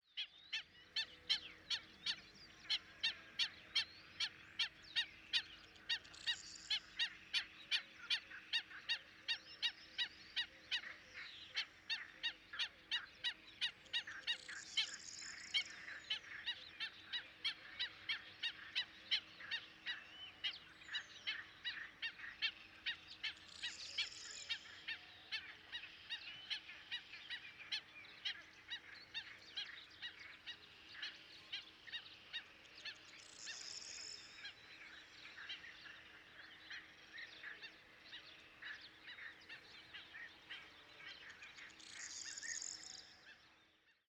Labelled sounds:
Black-winged Stilt (Himantopus himantopus)
- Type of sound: call
- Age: adult
- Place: Casa de los Campillos (near La Puebla de Montalbán), Toledo, Castilla-La Mancha, Spain
- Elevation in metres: 400
- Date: 2022-04-11 11:00
- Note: Bird feeding in the river. In my presence, it walks away issuing the claim